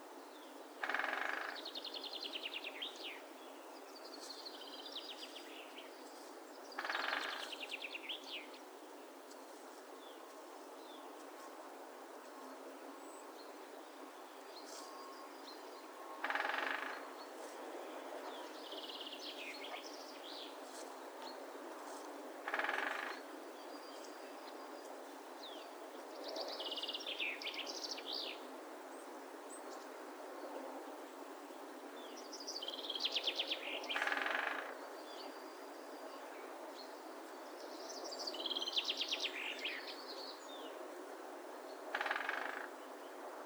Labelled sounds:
Lesser Spotted Woodpecker (Dryobates minor)
- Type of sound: drumming